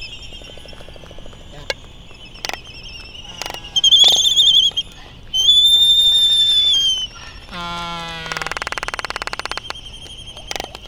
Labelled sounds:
Laysan Albatross (Phoebastria immutabilis)